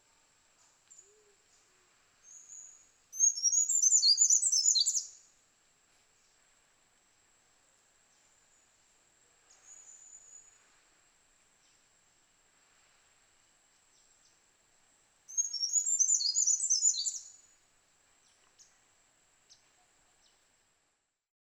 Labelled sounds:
Togian White-eye (Zosterops somadikartai)